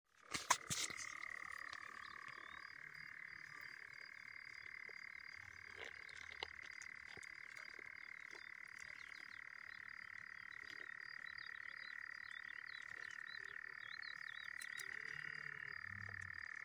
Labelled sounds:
Long-tailed Nightjar (Caprimulgus climacurus)
- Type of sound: song
- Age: adult
- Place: Sabon Gari, Near Laminga. Jos East, Nigeria
- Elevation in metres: 1322
- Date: 2022-10-21 06:00
- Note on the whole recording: The recording volume was enhanced by 200% Habitat and open savannah interspersed with tickets of shrubs. Bird was perched at the top of a shrub of about 5m high Weather was normal, not windy, not hazy Elevation was 1322m above sea level